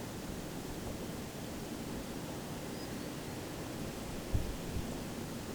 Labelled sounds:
Common Sandpiper (Actitis hypoleucos)
- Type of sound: nocturnal flight call
- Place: Moeskroen, Henegouwen, Waals Gewest, Belgium
- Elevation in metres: 30
- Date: 2020-04-29 03:41